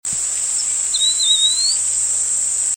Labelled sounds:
Black-faced Waxbill (Brunhilda erythronotos)
- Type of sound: call
- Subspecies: erythronotos
- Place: Erongo, Namibia
- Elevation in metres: 1200
- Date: 2009-11-14 11:21